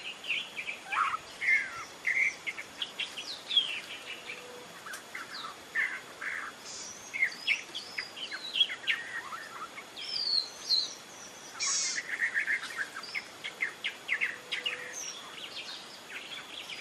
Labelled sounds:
Long-tailed Mockingbird (Mimus longicaudatus)